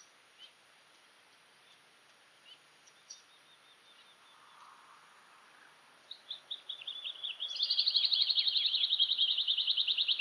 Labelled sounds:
Western Rock Nuthatch (Sitta neumayer)